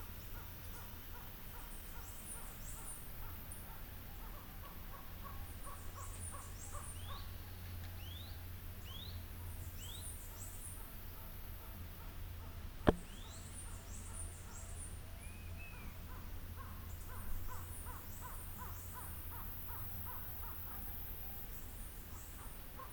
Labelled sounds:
Slaty-tailed Trogon (Trogon massena)
- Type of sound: song